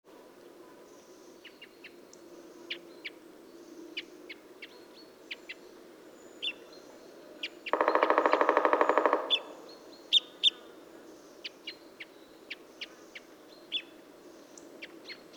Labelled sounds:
Eurasian Three-toed Woodpecker (Picoides tridactylus)
- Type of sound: drumming
- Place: Tivedens National Park, Västergötland, Sweden
- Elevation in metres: 170
- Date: 2013-09-08 07:31
- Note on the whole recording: Same as XC153216